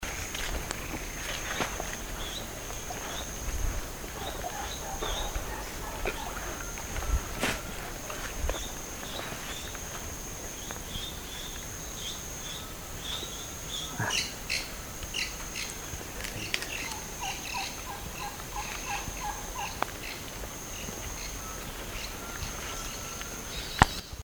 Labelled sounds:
Maroon-tailed Parakeet (Pyrrhura melanura)
- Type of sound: song
- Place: San Jose de Guaviare - Departamento del Guaviare, Colombia
- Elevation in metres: 50
- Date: 2012-06-26 07:14